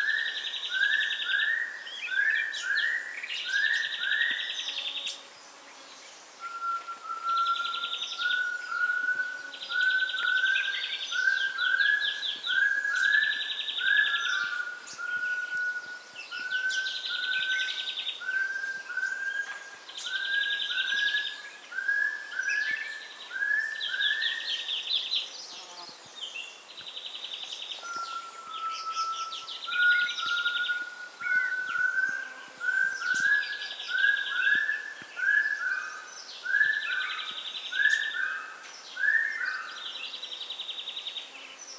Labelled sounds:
Rufous-throated Partridge (Arborophila rufogularis)